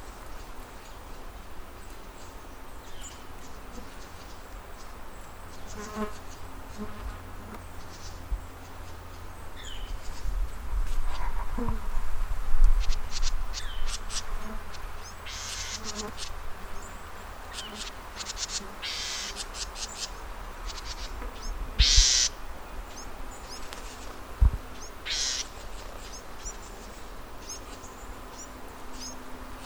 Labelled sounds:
House Wren (Troglodytes aedon)
- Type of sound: call